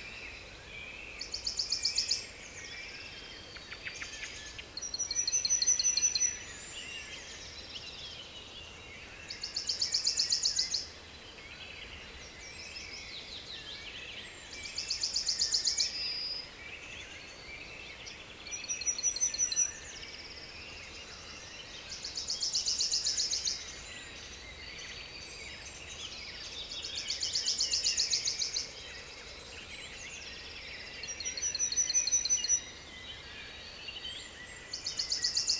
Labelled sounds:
Tree Pipit (Anthus trivialis)